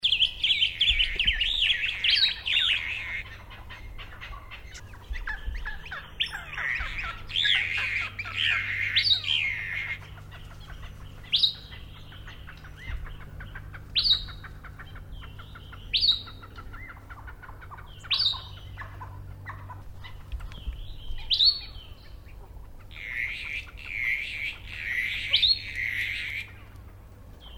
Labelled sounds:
Retz's Helmetshrike (Prionops retzii)
- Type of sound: song
- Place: Kruger Park, Ehlanzeni, Mpumalanga, South Africa
- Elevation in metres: 360
- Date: 2017-03-05 06:30
- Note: A small family of helmet-shrikes calling while they fly through the riverine vegetation. Recording starts with a brief melodious song followed by a series of grating calls